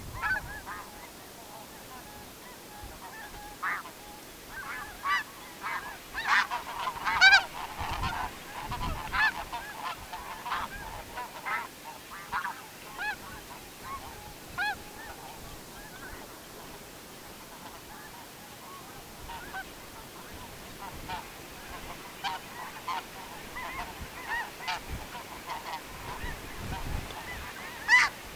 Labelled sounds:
Snow Goose (Anser caerulescens)